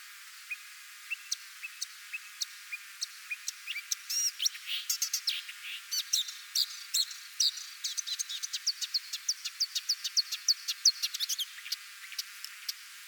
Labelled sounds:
Marsh Warbler (Acrocephalus palustris)
- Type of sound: song